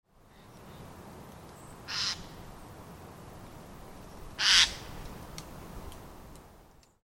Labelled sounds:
Eurasian Jay (Garrulus glandarius)
- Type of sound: call
- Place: Agnietenberg, Zwolle, Overijssel, Netherlands
- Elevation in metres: 5
- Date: 2013-11-24 11:20